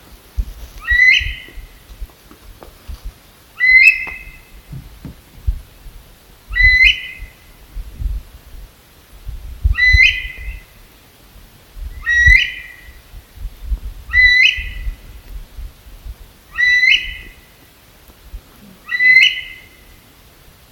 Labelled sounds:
Himalayan Monal (Lophophorus impejanus)
- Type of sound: call
- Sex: male
- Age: adult
- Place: Haa, Bhutan
- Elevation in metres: 3000
- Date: 2020-01-27 08:00
- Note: Male calling loudly in the vicinity of a small flock of females. Male seen displaying just prior to when this recording was taken